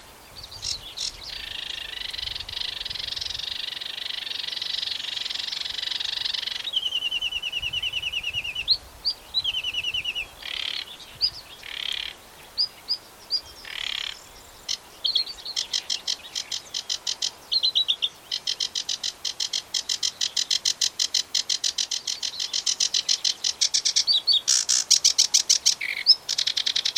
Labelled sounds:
Sedge Warbler (Acrocephalus schoenobaenus)
- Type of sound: song